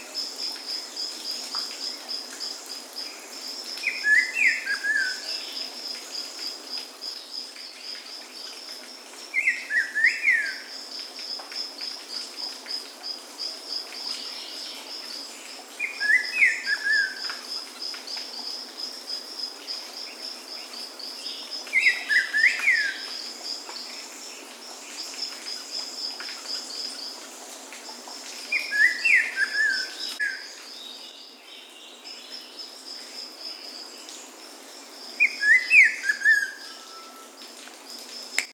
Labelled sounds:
Black-throated Grosbeak (Saltator fuliginosus)
- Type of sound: song